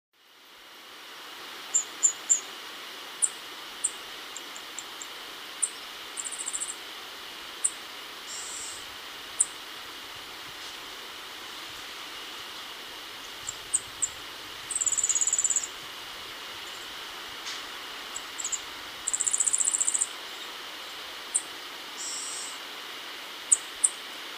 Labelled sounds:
Yellow-faced Grassquit (Tiaris olivaceus)
- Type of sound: call, song
- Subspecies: pusilla
- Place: Pichincha: 1-4 km SSW of Tandayapa, Ecuador
- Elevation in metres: 1800
- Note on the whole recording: Moore et al. 2013: Bird Sounds of Ecuador DVD 3-4 birds. Slightly edited